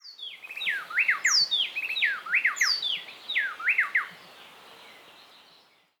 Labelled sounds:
Moustached Wren (Pheugopedius genibarbis)
- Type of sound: song
- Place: Florida, Santa Cruz, Bolivia
- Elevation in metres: 1100
- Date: 2015-08-28 09:00